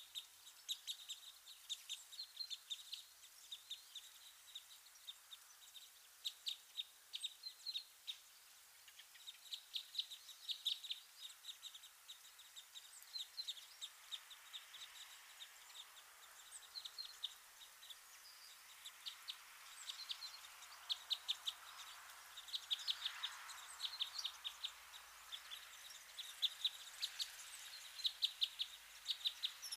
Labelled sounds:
Red Crossbill (Loxia curvirostra)